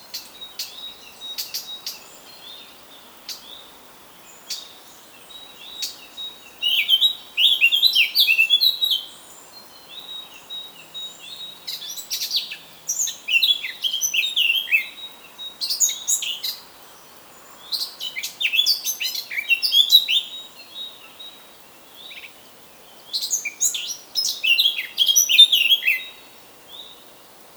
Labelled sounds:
Eurasian Blackcap (Sylvia atricapilla)